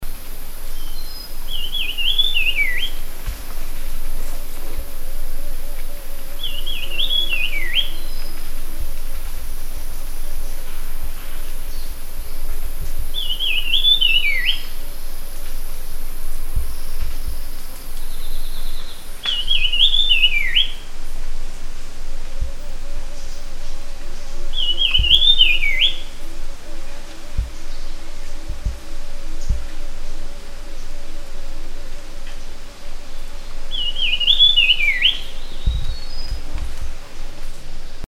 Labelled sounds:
Black-browed Fulvetta (Alcippe grotei)
- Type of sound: song
- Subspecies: grotei
- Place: Seima Biodiversity Conservation Area - ONP Trail, Cambodia
- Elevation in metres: 150
- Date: 2012-03-20 12:00
- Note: Natural song. Bird was on its own in the canopy of bamboo